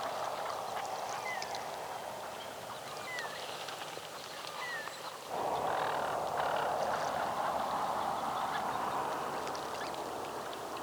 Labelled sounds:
Greater Scaup (Aythya marila)
- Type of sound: call